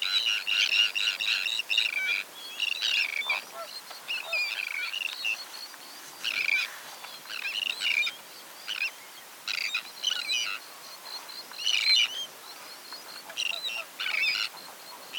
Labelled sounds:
Sandwich Tern (Thalasseus sandvicensis)